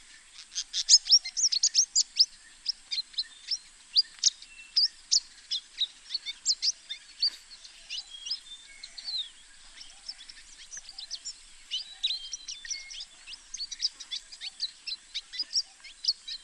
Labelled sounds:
Pin-tailed Whydah (Vidua macroura)
- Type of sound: song